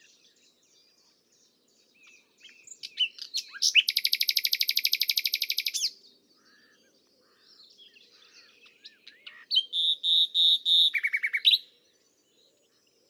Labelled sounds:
Common Nightingale (Luscinia megarhynchos)
- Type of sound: song